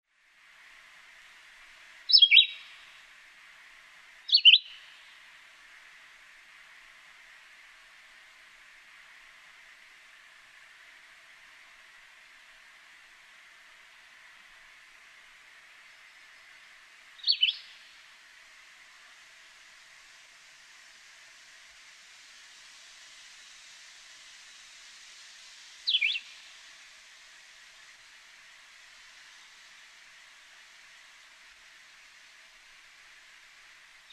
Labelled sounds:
Philadelphia Vireo (Vireo philadelphicus)
- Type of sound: song
- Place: Réserve faunique des Laurentides (Lac Faguet), Charlevoix, Québec, Canada
- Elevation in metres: 650
- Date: 2013-06-15 10:32
- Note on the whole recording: One partially concealed individual singing at low height. Note that the bird preens itself during the long pauses. Habitat: alder stand in young coniferous forest bordering a river